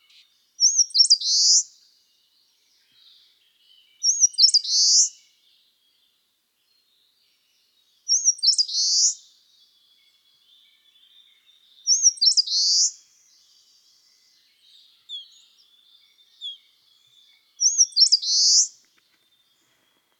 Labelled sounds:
Eastern Crowned Warbler (Phylloscopus coronatus)
- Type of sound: song